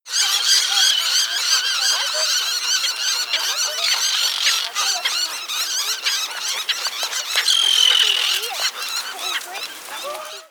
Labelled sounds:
Yellow-billed Tern (Sternula superciliaris)
- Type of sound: flight call
- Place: Pointe Liberté, Macouria, French Guiana
- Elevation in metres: 10
- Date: 2020-07-25 17:30